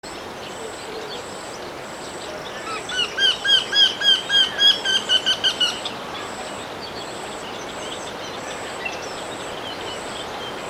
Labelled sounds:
Eurasian Wryneck (Jynx torquilla)
- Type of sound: song
- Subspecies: chinensis
- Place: Spassky District, Primorsky Krai, Russian Federation
- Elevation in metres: 70
- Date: 2015-05-23 09:30